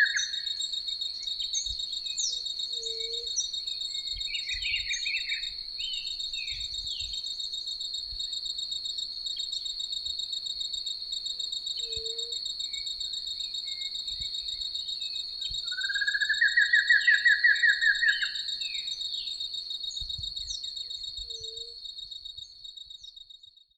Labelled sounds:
Giant Antshrike (Batara cinerea)
- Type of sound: song